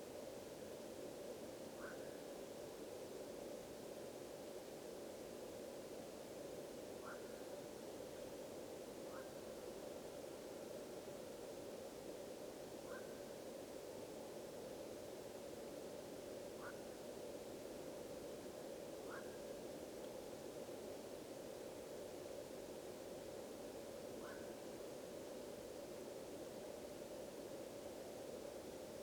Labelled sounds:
Black-crowned Night Heron (Nycticorax nycticorax)
- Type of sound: nocturnal flight call